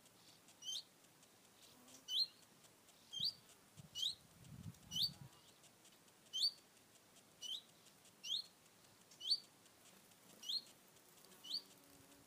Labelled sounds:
Willow Warbler (Phylloscopus trochilus)
- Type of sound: call